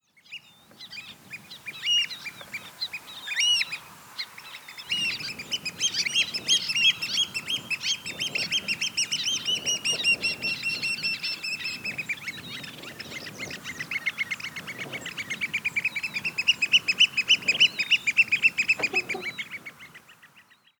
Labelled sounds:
Eurasian Oystercatcher (Haematopus ostralegus)
- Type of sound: flight call
- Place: Saintes-Maries-de-la-Mer, Bouches-du-Rhône, Provence-Alpes-Côte d'Azur, France
- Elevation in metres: 0
- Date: 2020-06-03 08:30